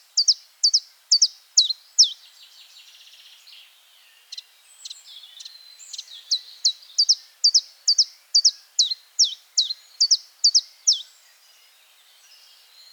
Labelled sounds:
Common Chiffchaff (Phylloscopus collybita)
- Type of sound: song